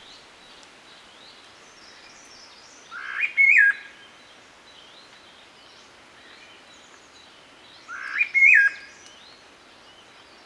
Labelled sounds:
Silver-eared Laughingthrush (Trochalopteron melanostigma)
- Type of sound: song